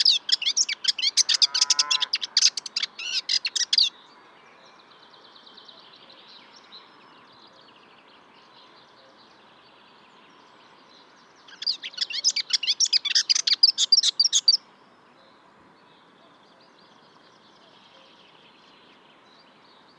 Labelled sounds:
Eastern Subalpine Warbler (Curruca cantillans)
- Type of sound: song